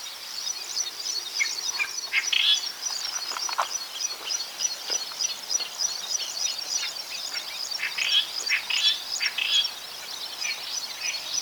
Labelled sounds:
Clamorous Reed Warbler (Acrocephalus stentoreus)
- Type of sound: song